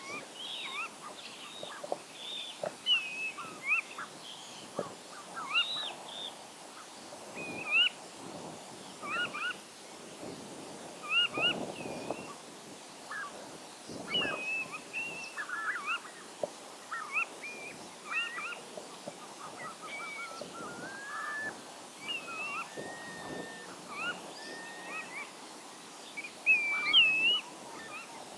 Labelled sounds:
Red Knot (Calidris canutus)